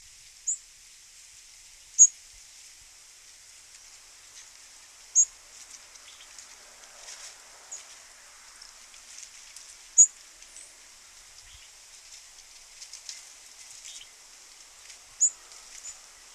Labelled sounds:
White-crowned Sparrow (Zonotrichia leucophrys)
- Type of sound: call
- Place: Patagonia Lake State Park, AZ, United States
- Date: 2007-02-17 10:35
- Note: ID certainty 100%. (Archiv. tape 500 side A track 292 seq. A)